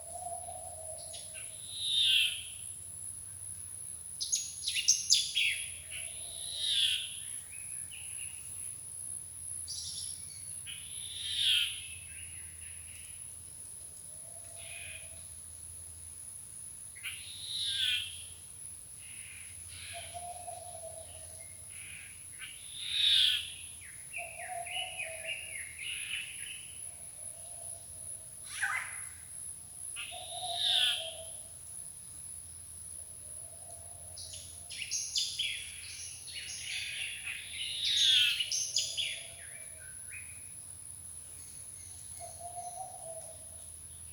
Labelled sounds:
Shining Flycatcher (Myiagra alecto)
- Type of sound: song
- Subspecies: melvillensis
- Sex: female
- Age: adult
- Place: Fogg Dam, Litchfield Municipality, Northern Territory, Australia
- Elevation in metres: 10
- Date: 2022-04-16 11:45
- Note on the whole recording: female of foraging party (m, f, imm) vocalising